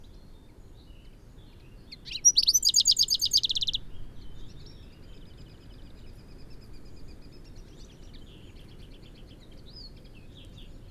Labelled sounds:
European Goldfinch (Carduelis carduelis)
- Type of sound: song
- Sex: male
- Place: Ryedale District (near Helperthorpe), North Yorkshire, England, United Kingdom
- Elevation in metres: 80
- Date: 2012-05-19 06:13
- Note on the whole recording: Goldfinch song ... not filtered ... parabolic